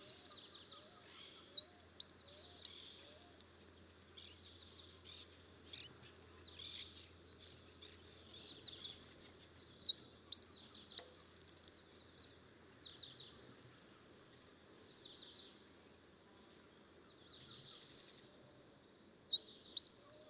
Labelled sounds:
White-naped Xenopsaris (Xenopsaris albinucha)
- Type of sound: song